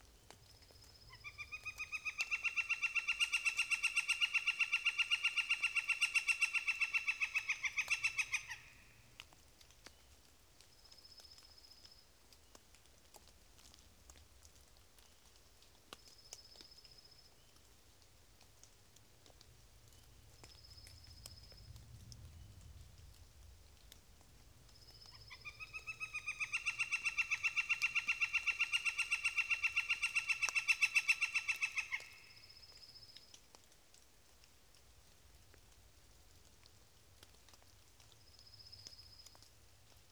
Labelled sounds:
Northern Goshawk (Accipiter gentilis)
- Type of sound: call
- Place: Canyon, Yukon, Canada
- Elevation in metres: 700
- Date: 2021-05-23 08:30